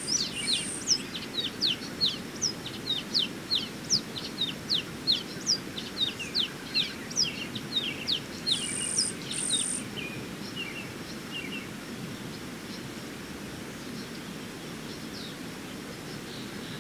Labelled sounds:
Chestnut-bellied Seedeater (Sporophila castaneiventris)